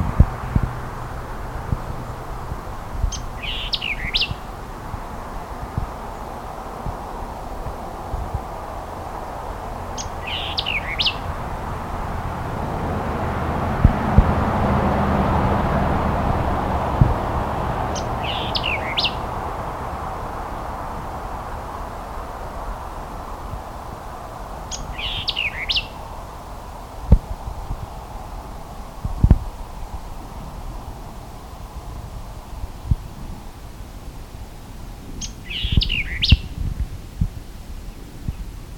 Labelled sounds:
White-eyed Vireo (Vireo griseus)
- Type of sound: song